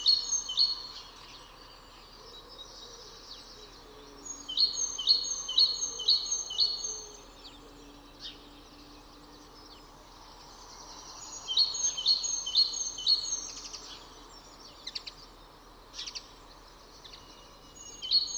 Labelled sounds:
Great Tit (Parus major)
- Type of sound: song